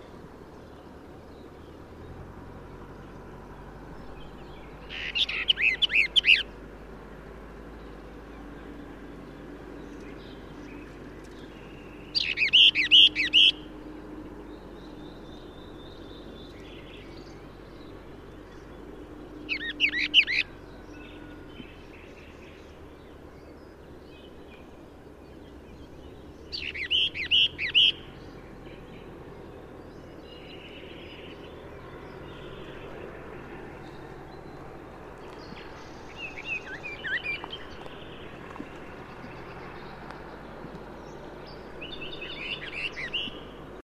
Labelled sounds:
Western Orphean Warbler (Curruca hortensis)
- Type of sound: song